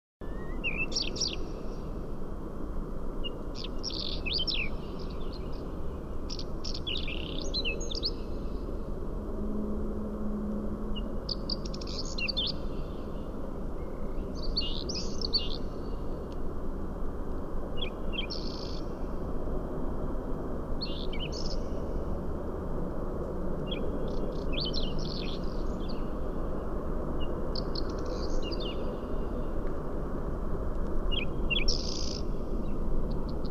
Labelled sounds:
Whinchat (Saxicola rubetra)
- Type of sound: Song
- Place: Slorstad, Aas, Akershus, Norway
- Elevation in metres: 50
- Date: 2006-06-02 02:00
- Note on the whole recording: Disturbing traffic noise in background